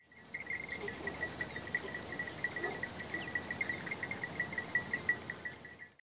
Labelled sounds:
Hawfinch (Coccothraustes coccothraustes)
- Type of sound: flight call
- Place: Belesta, Pyrénées-Orientales, Occitanie, France
- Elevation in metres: 440
- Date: 2019-10-27 11:50